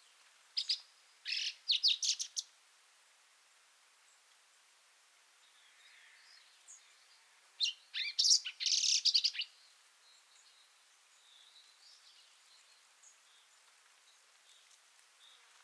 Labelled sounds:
Green-tailed Towhee (Pipilo chlorurus)
- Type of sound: song